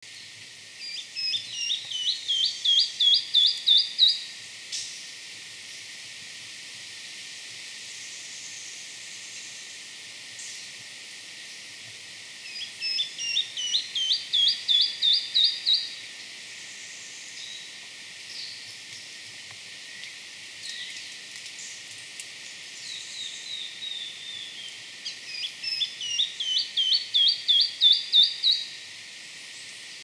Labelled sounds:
Long-winged Antwren (Myrmotherula longipennis)
- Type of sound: song
- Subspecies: paraensis
- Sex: male
- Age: adult
- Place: Cidelândia, Maranhão, Brazil
- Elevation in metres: 170
- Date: 2019-02-21 05:30
- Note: FCF 2638